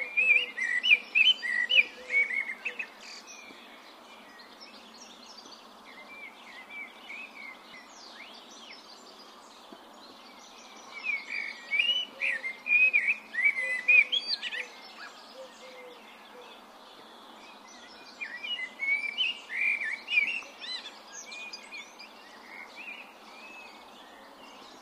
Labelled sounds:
Common Blackbird (Turdus merula)
- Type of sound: song